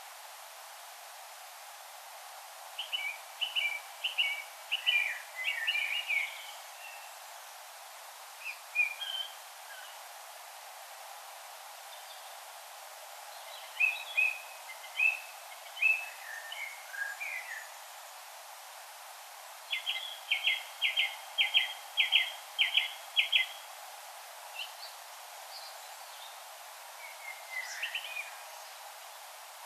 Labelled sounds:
Song Thrush (Turdus philomelos)
- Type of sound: song